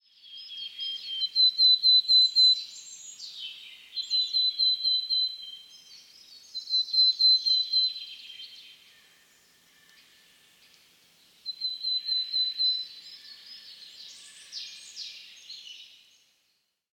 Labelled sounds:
Willow Tit (Poecile montanus)
- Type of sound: song
- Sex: male
- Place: Gmina Susiec (near Oseredek), Tomaszów Lubelski County, Lublin Voivodeship, Poland
- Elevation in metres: 240
- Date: 2023-04-09 13:30